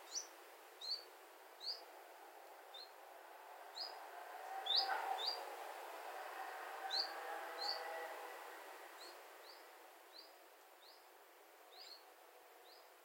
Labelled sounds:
Common Chiffchaff (Phylloscopus collybita)
- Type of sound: call